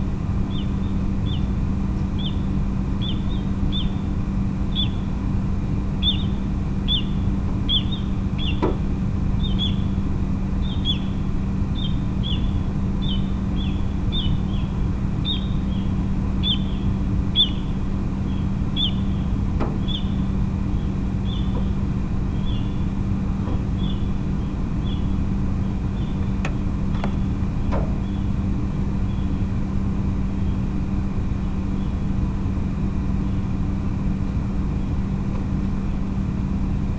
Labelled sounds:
Little Ringed Plover (Charadrius dubius)
- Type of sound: nocturnal flight call